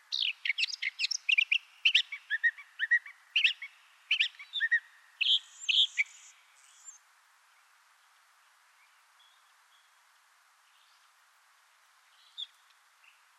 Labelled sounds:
California Thrasher (Toxostoma redivivum)
- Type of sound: song